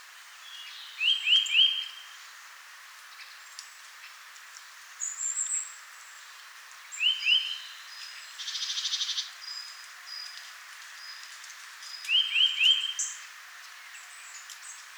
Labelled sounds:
Eurasian Nuthatch (Sitta europaea)
- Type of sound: call
- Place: Galez, Hautes-Pyrénées, Occitanie, France
- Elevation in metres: 460
- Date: 2021-11-21 10:08